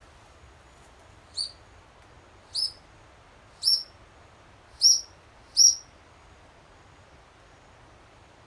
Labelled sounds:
Olive-faced Flatbill (Tolmomyias viridiceps)
- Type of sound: song
- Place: Vereda La Sevilla, Río Inchiyaco (Piamonte, Cauca), Colombia
- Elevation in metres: 420
- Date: 2017-04-02 09:30
- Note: Frecuente escucharlo en los bosques del sendero paralelo al río Inchiyaco